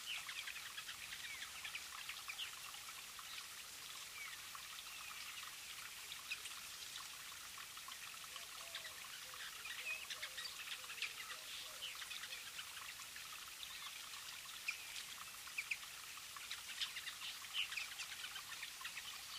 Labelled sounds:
Common Linnet (Linaria cannabina)